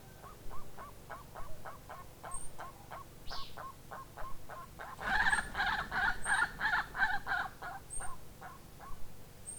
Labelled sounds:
Andean Guan (Penelope montagnii)
- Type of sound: call, song
- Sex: male
- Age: adult
- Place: Reserva Guaquira, Vereda Pueblo Nuevo, Ubaque, Cundinamarca, Colombia
- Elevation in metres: 2800
- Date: 2020-01-06 07:30
- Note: Third cut of the male as XC558149